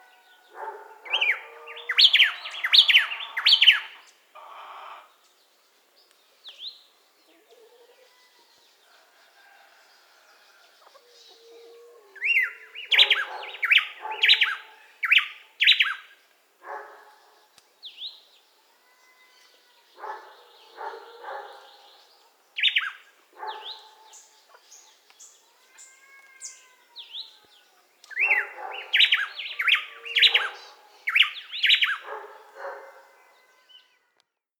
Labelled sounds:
Buff-breasted Wren (Cantorchilus leucotis)
- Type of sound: song
- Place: Mana Dulce, Cundinamarca, Colombia
- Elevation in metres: 380
- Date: 2020-06-06 08:00